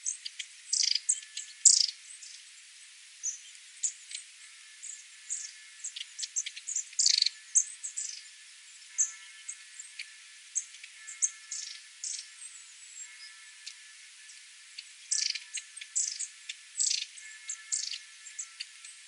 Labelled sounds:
Long-tailed Tit (Aegithalos caudatus)